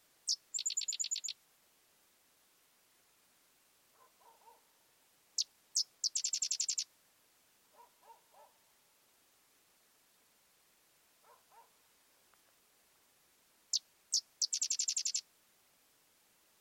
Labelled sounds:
Sedge Wren (Cistothorus stellaris)
- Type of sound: song